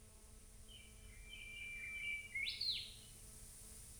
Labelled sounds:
Brown-flanked Bush Warbler (Horornis fortipes)
- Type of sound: song
- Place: Shanghai, Shanghai, China
- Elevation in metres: 0
- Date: 2023-05-18 09:01